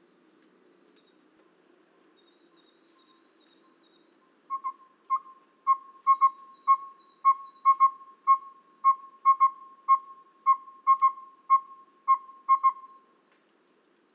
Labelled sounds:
Collared Owlet (Taenioptynx brodiei)
- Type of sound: song